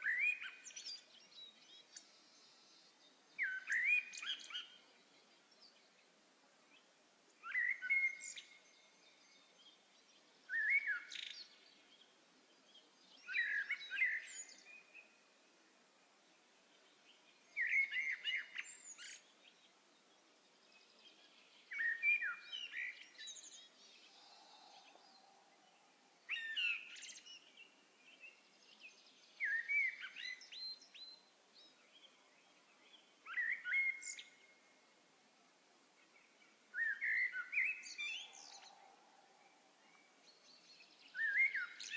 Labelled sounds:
Common Blackbird (Turdus merula)
- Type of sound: song